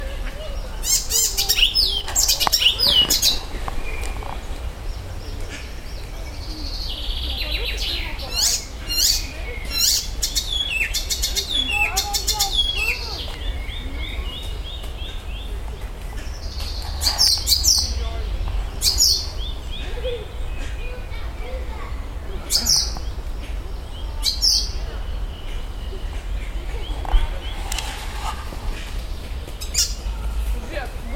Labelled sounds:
Icterine Warbler (Hippolais icterina)
- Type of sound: song
- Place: Palangos miesto savivaldybė (near Palanga), Palangos miesto savivaldybė, Klaipėda County, Lithuania
- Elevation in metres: 10
- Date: 2014-06-06 12:54
- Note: In medium level to canopy, woodland, some conifers mixed with many other tress such as birch, oak, ash?, etc. After playback